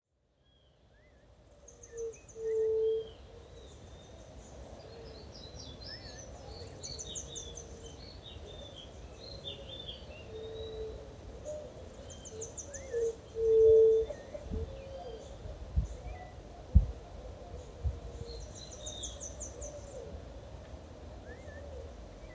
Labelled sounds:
White-tipped Dove (Leptotila verreauxi)
- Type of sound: song
- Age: adult
- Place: Zoológico Municipal de Guarulhos, Guarulhos, São Paulo, Brazil
- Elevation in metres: 750
- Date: 2020-07-29 06:41